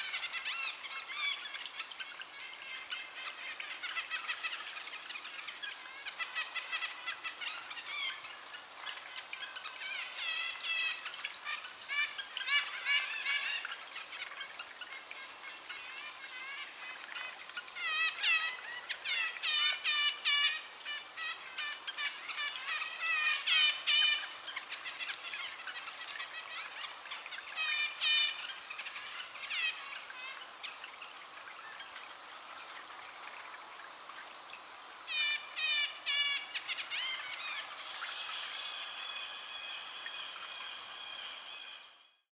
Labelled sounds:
Red-breasted Nuthatch (Sitta canadensis)
- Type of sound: call